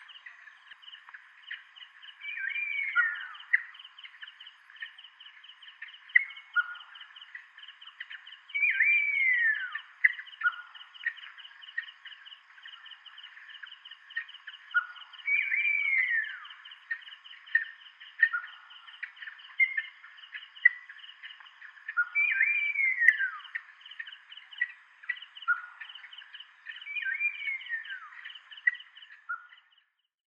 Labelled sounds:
Great Eared Nightjar (Lyncornis macrotis)